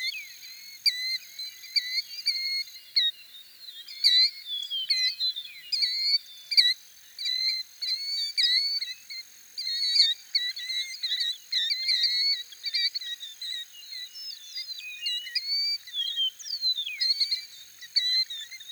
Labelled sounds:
Killdeer (Charadrius vociferus)